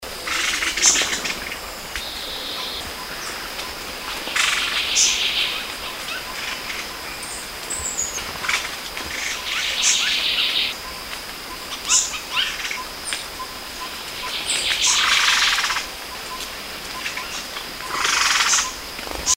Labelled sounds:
Western Greenbul (Arizelocichla tephrolaema)
- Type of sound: call
- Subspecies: tephrolaema
- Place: Mount Cameroon, Cameroon
- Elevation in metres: 1300
- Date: 2012-03-27